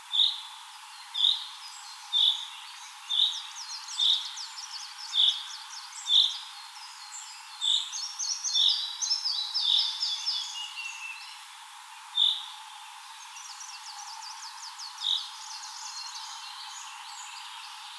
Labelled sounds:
Red-breasted Flycatcher (Ficedula parva)
- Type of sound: song